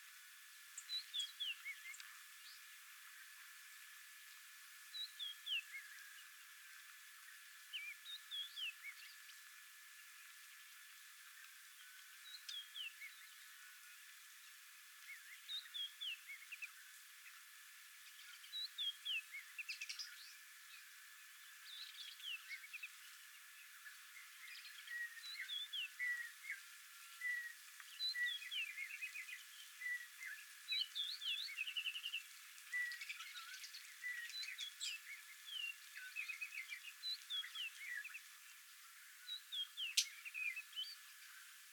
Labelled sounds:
White-browed Scrub Robin (Cercotrichas leucophrys)
- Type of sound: call
- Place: Karatu, Arusha Region, Tanzania
- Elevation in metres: 1500
- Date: 2018-06-10 08:00